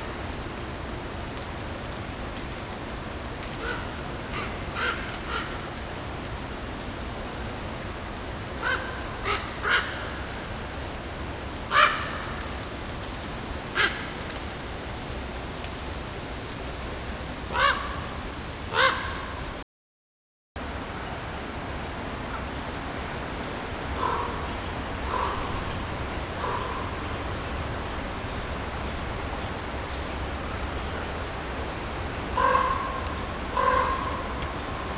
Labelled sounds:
Northern Raven (Corvus corax)
- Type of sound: flight call